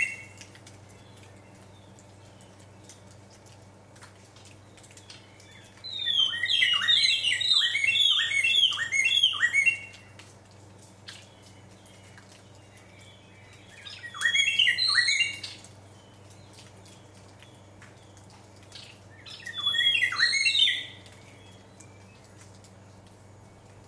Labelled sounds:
White-browed Robin-Chat (Cossypha heuglini)